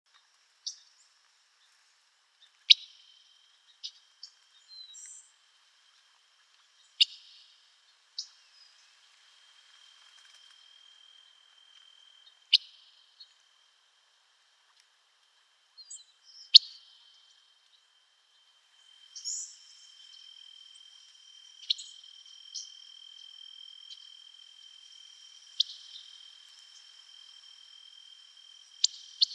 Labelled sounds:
Dickcissel (Spiza americana)
- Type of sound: call